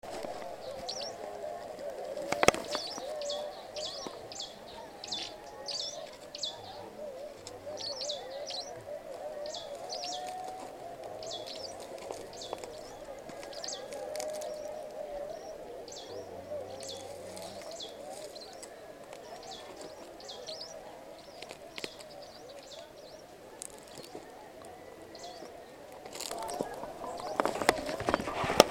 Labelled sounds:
Black-winged Lovebird (Agapornis taranta)
- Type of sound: call
- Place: Lalibela, North Wello, Amhara, Ethiopia
- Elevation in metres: 2500
- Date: 2013-05-25 11:00